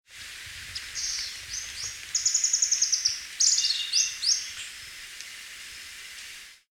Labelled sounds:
Marble-faced Bristle Tyrant (Pogonotriccus ophthalmicus)
- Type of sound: song
- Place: PN Tatamá, Montezuma trail near Pueblo Rico, Risaralda, Colombia
- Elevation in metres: 1600
- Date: 2009-12-31 10:00